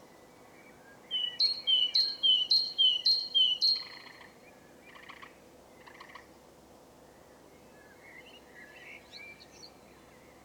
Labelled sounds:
Common Moorhen (Gallinula chloropus)
- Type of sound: call, nocturnal flight call
- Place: Wijk bij Duurstede, Utrecht, Netherlands
- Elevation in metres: 4
- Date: 2020-04-11 5:36
- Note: Nocturnal recording. Recorded from backyard. Olympus LS12 with 2 Primo EM172 mics